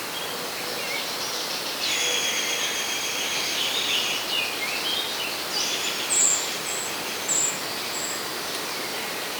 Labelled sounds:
Iberian Green Woodpecker (Picus sharpei)
- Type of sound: call
- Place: Vila Nova de Cacela (near Tavira), Vila Real de Santo António, Faro, Portugal
- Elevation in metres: 0
- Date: 2019-05-04 20:12